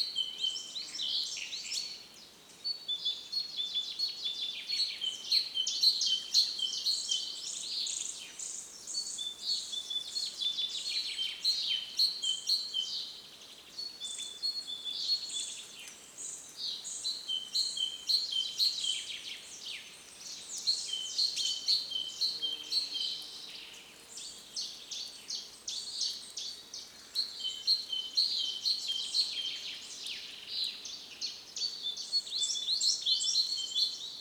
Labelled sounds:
Great Tit (Parus major)
- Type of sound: song